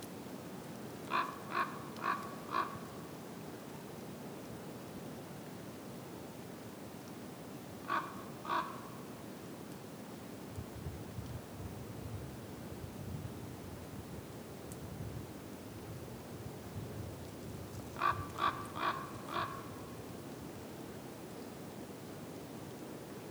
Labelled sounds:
Northern Raven (Corvus corax)
- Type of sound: call